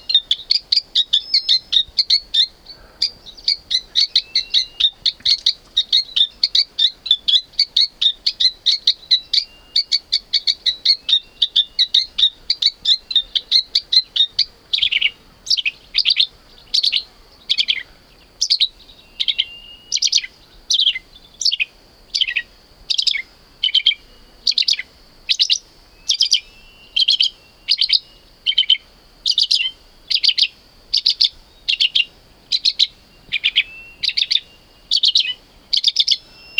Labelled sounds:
Melodious Lark (Mirafra cheniana)